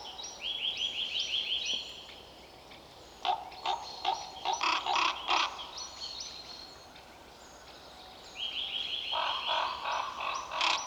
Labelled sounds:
Northern Raven (Corvus corax)